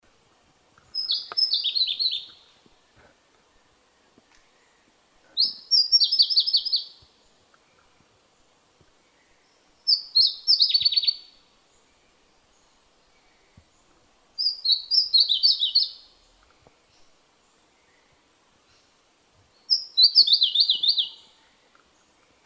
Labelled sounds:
Grey-cheeked Warbler (Phylloscopus poliogenys)
- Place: Sengor, Mongar, Bhutan
- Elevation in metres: 2700
- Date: 2021-03-24 09:00